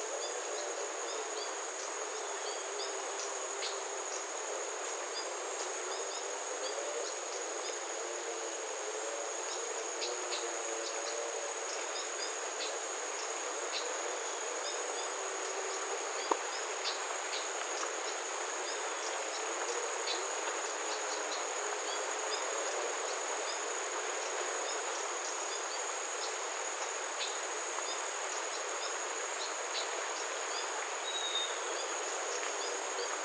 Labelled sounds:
Yellow-collared Chlorophonia (Chlorophonia flavirostris)
- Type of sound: call